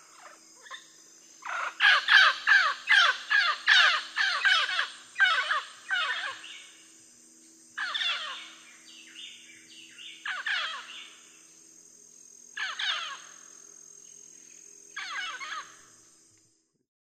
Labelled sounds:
Southern Mealy Amazon (Amazona farinosa)
- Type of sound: call